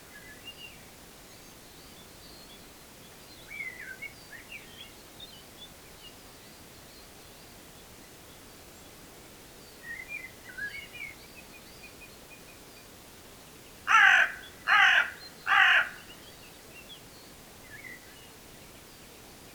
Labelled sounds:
Carrion Crow (Corvus corone)
- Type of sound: call